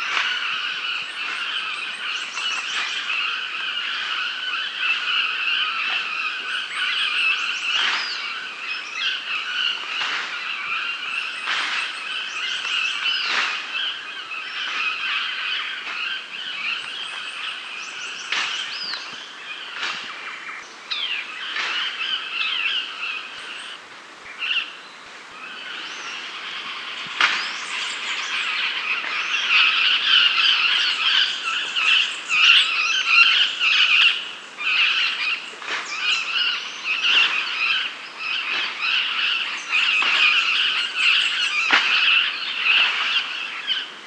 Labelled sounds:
Golden-tailed Parrotlet (Touit surdus)
- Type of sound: flight call